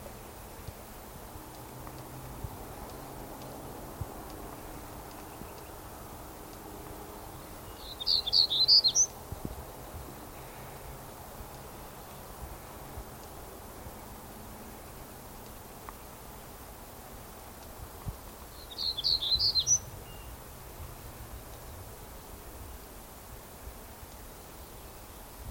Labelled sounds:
Black-throated Grey Warbler (Setophaga nigrescens)
- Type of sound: song
- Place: Idaho (near Ririe), Jefferson County, Idaho, United States
- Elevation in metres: 1600
- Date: 2017-05-28 10:41
- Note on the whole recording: Audio file modified: No Habitat: Sagebrush steppe, juniper woodlands Behavior: Singing Male Plumage: Adult Male Sex: Male Weather: Clear skies, mild wind at times, high 60s